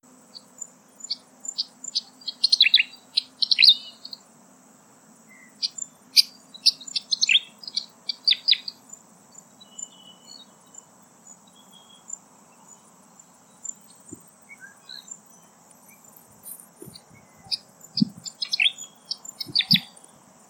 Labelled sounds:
Striated Grassbird (Megalurus palustris)
- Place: Rajarhat, North 24 Parganas, West Bengal, India
- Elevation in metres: 0
- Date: 2020-02-19 17:00